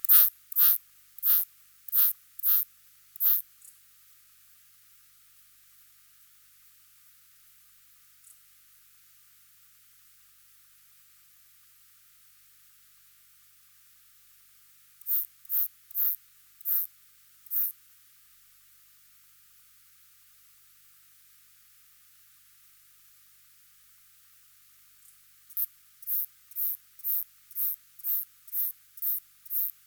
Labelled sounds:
Two-toothed Bush-cricket (Thyreonotus bidens)
- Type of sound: calling song
- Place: Jaen, Torre del Vinagre, Guadalquivir, N Cazorla, Spain
- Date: 1980-10-02